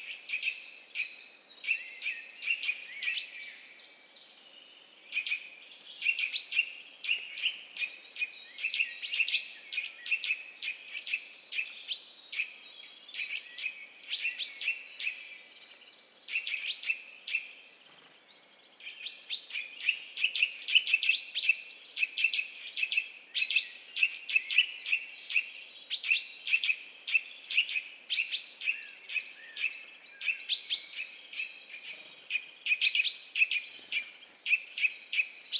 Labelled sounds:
Eurasian Nuthatch (Sitta europaea)
- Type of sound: call